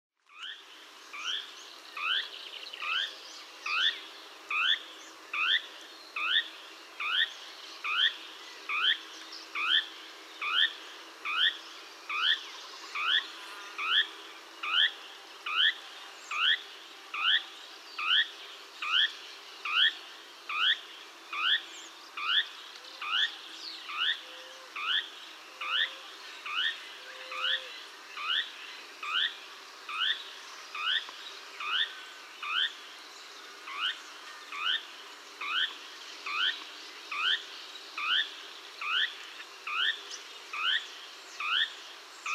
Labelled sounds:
Dusky Tapaculo (Scytalopus fuscus)